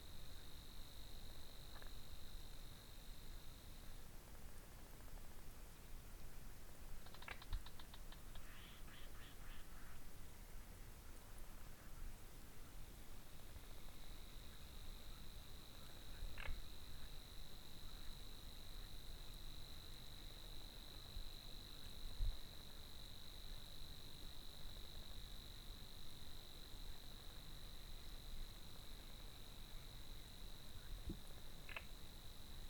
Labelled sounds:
Baillon's Crake (Zapornia pusilla)
- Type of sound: alarm call, call
- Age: adult
- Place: Arrondissement d'Abbeville (near Ponthoile), Somme, Hauts-de-France, France
- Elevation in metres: 0
- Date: 2021-06-26 00:36
- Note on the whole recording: This is a very interesting recording that follow one minute of playback of the male sing. During the last ten second of the playback, an adult was uttering a vocalisation with probable territorial function (isolated on this recording XC690334). On the present recording, this sequence is from 00:07 to 00:10. This vocalisation was the vocalisation describe as "kraa-kraa-kraa-chachachacha" by Taylor & Van Perlo (1998). From the start to the last second of this recording, an adult utter a low and deep rumble. Cramp & Simmons (1980) and Marchant & Higgins( 1993) (in Taylor & Van Perlo, 1998) describe intimidation calls of this type. The context of observation of this recording suggest that this vocalisation is an intimidation call as well. On the recording, some calls utters by an adult from a fixed position could be heared (see XC690331). This call was utters at the same time than the deep and low rumble, which suggest that each of this call where uttered by a different adult. Ten minutes laters, i heared and record a call of a probable juvenile of Baillon's Crake at the same place, see XC690333